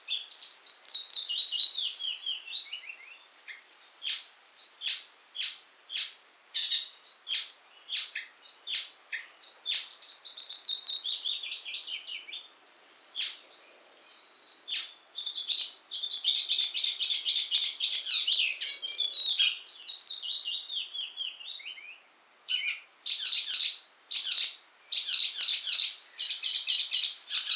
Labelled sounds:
Icterine Warbler (Hippolais icterina)